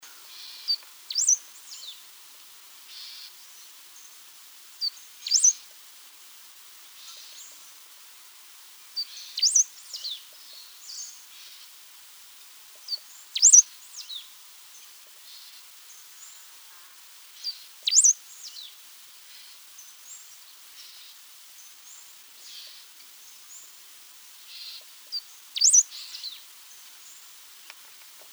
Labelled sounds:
Serra Finch (Embernagra longicauda)
- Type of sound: song
- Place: Morro do Pai Inácio, Chapada Diamantina, Bahia, Brazil
- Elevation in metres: 1100
- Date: 1999-05-07 17:05
- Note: campo rupestre - two birds about 70m apart counter-singing